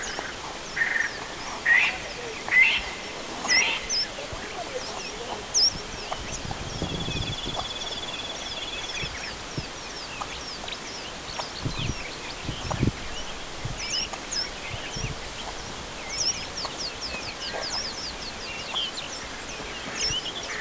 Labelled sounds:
Scaly Spurfowl (Pternistis squamatus)
- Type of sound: song
- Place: Banda-cottage, forest edge, agricultur landscape, Mafwemiro forest, Mpwapwa, Dodoma Region, Tanzania
- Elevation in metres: 1864
- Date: 2019-06-17 07:57